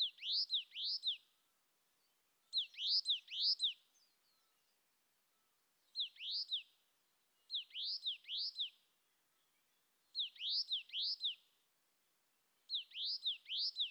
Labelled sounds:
Yellow-bellied Tit (Pardaliparus venustulus)
- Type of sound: song